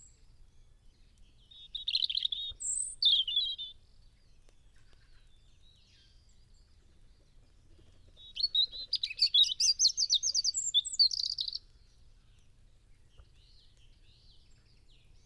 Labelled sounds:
European Robin (Erithacus rubecula)
- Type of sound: song
- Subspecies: melophilus
- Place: Ryedale District (near West Heslerton), North Yorkshire, England, United Kingdom
- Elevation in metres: 170
- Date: 2018-04-09 05:55